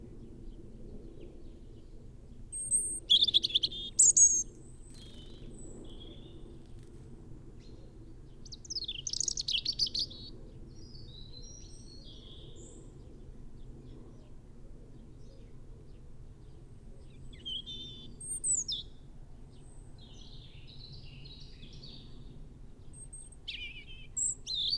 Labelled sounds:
European Robin (Erithacus rubecula)
- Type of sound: song
- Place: Ryedale District (near West Lutton), North Yorkshire, England, United Kingdom
- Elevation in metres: 100
- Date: 2017-01-30 08:31